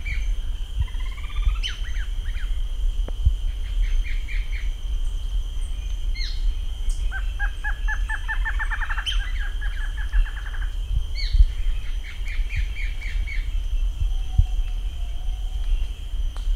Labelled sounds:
Greyish Mourner (Rhytipterna simplex)
- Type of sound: song